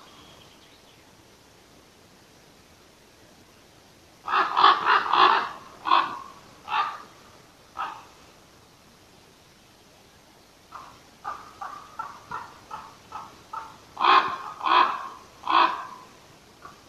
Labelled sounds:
Northern Raven (Corvus corax)
- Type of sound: call